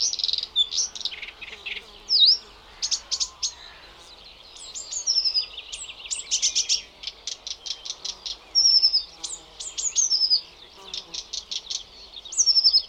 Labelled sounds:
Blyth's Reed Warbler (Acrocephalus dumetorum)
- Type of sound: song